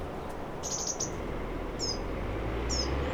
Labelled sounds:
Coal Tit (Periparus ater)
- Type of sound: call
- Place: Gimillan, near Cogne, Valle d'Aosta, Italy
- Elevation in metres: 1800
- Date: 2024-04-28 10:20